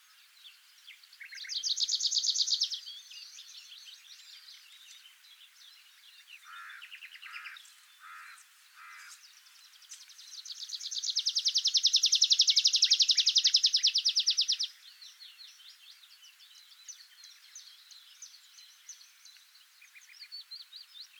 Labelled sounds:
Tree Pipit (Anthus trivialis)
- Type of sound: song